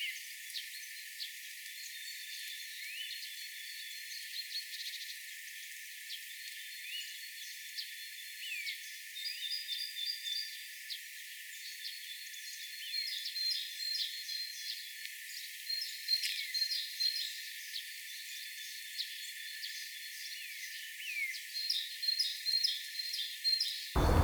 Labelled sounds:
Eurasian Nuthatch (Sitta europaea)
- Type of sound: call